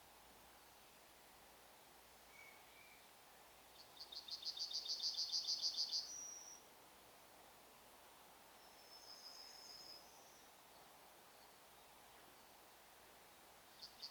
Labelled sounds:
Yellowhammer (Emberiza citrinella)
- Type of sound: song